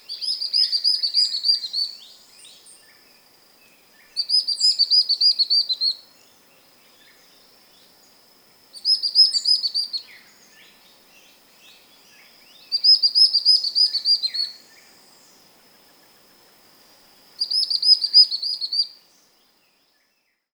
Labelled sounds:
White-bibbed Antbird (Myrmoderus loricatus)
- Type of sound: canto